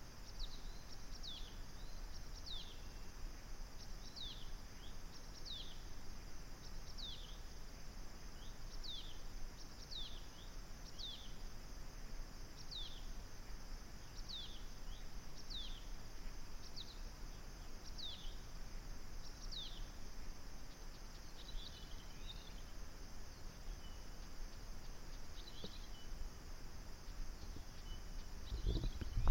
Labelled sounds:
Blyth's Reed Warbler (Acrocephalus dumetorum)
- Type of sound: song